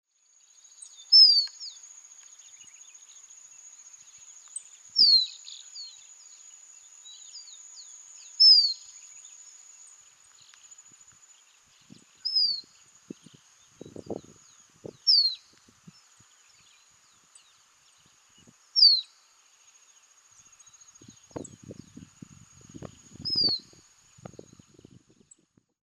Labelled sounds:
Tawny-bellied Seedeater (Sporophila hypoxantha)
- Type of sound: call
- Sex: male
- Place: Tijucas do Sul, Paraná, Brazil
- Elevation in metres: 900
- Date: 2014-11-21 15:30